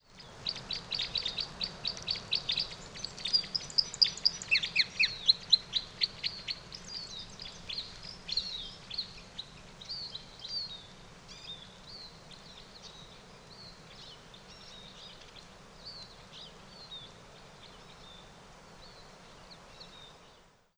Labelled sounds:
Red Crossbill (Loxia curvirostra)
- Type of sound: flight call, song
- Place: Degersjön, Umeå Municipality, Västerbottens län, Sweden
- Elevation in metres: 50
- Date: 2022-03-31 15:00